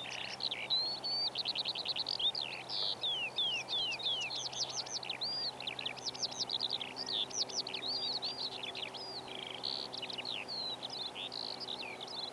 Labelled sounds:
Eurasian Skylark (Alauda arvensis)
- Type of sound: song